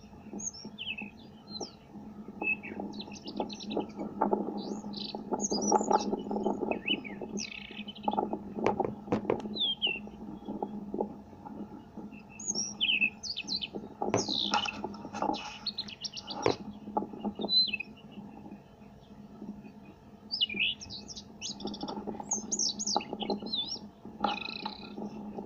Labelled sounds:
Rufous-tailed Scrub Robin (Cercotrichas galactotes)
- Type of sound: song